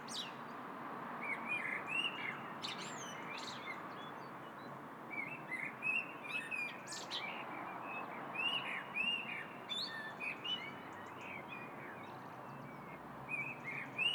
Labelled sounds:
Common Blackbird (Turdus merula)
- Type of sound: song